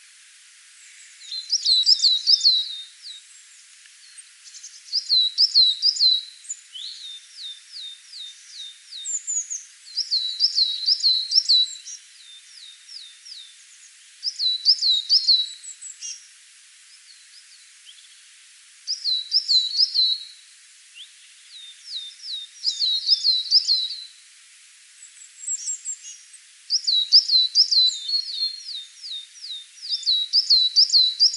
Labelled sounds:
Coal Tit (Periparus ater)
- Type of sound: song